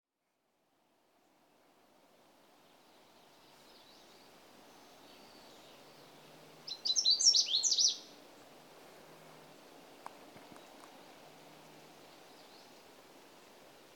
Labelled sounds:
Canada Warbler (Cardellina canadensis)
- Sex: male
- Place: Greys Road at Bog on bend, Canada
- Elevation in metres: 20
- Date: 2021-06-11 07:47